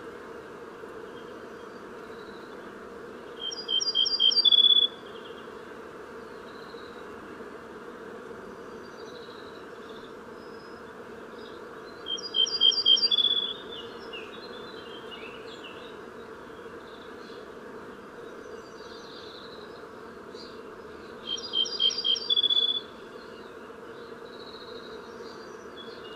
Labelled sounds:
Ortolan Bunting (Emberiza hortulana)
- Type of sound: song